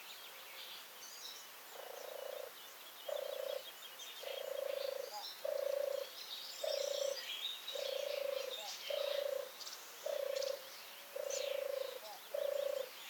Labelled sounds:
European Turtle Dove (Streptopelia turtur)
- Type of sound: song